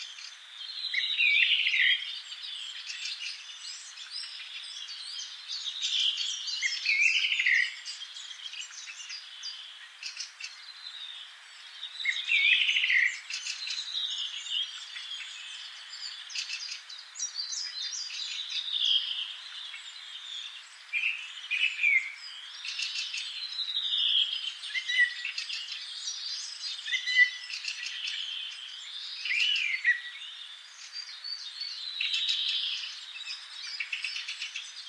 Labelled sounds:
Song Thrush (Turdus philomelos)
- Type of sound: song